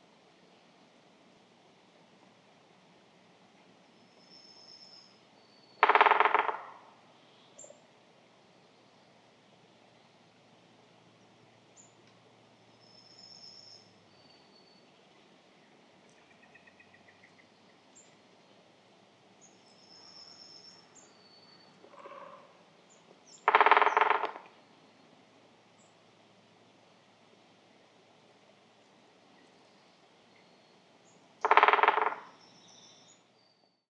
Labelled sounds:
Great Spotted Woodpecker (Dendrocopos major)
- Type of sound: drumming